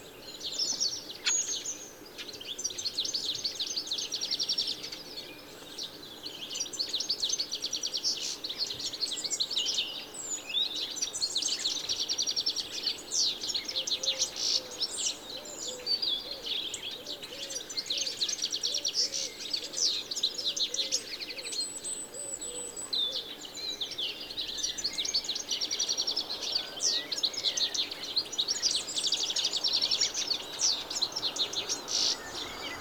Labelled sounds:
European Goldfinch (Carduelis carduelis)
- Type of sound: song